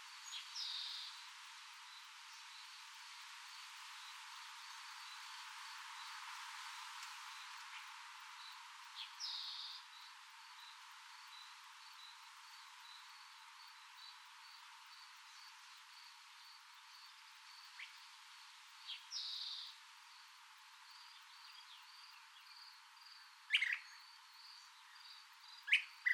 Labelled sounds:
Brown-crested Flycatcher (Myiarchus tyrannulus)
- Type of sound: call